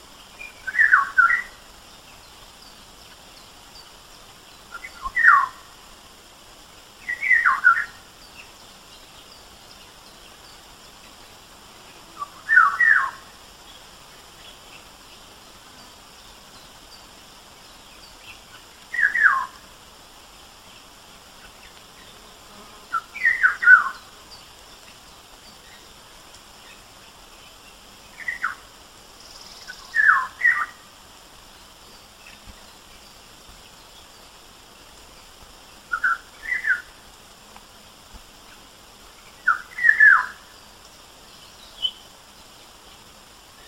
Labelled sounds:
Eurasian Golden Oriole (Oriolus oriolus)
- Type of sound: song